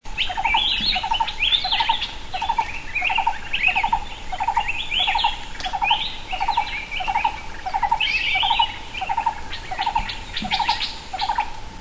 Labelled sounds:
Green-eared Barbet (Psilopogon faiostrictus)
- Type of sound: song
- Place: Kaeng Krachan National Park, KM 7-12, Phetchaburi, Thailand
- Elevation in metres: 340
- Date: 2018-01-12 11:00